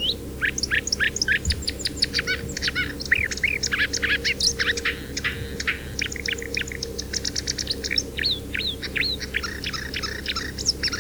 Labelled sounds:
Marsh Warbler (Acrocephalus palustris)